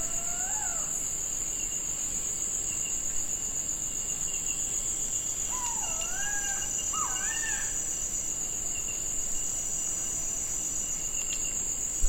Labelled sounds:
White-crested Hornbill (Horizocerus albocristatus)
- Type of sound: song